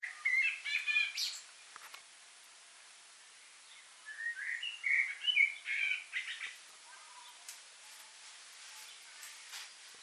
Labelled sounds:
Common Blackbird (Turdus merula)
- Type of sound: song
- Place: Heidenheim (near Sontheim), Stuttgart, Baden-Wurttemberg, Germany
- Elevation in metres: 440
- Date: 2013-07-15 16:00
- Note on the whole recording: Turdus merula singing parts of a Song trush song